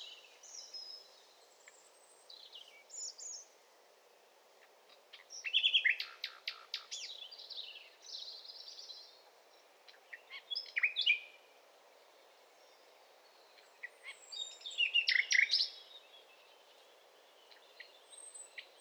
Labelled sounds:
Common Nightingale (Luscinia megarhynchos)
- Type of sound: song